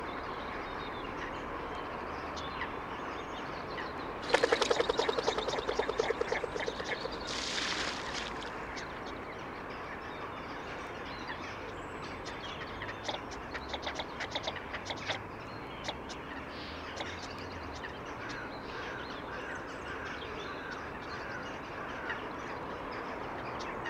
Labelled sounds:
Northern Shoveler (Spatula clypeata)
- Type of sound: call
- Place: Cork, Cork City, County Cork, Ireland
- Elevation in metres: 30
- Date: 2022-01-16 08:00